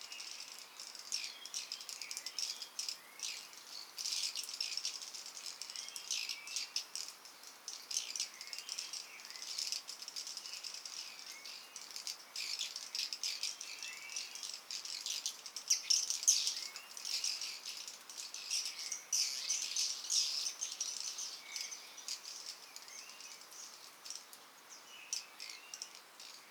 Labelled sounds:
Mascarene Swiftlet (Aerodramus francicus)